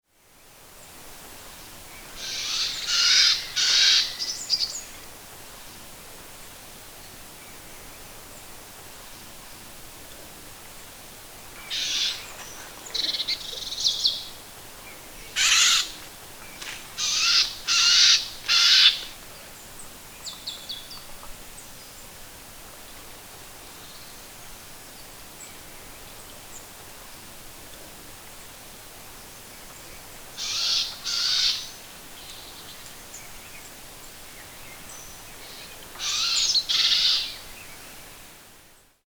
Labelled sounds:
Algerian Nuthatch (Sitta ledanti)
- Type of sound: call
- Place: Djimla, Jijel Province, Algeria
- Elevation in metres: 550
- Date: 2018-12-20 08:00
- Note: natural calls from a male bird moving high in tall oaks along the edge of a dry stream. Individual #2 recorded that morning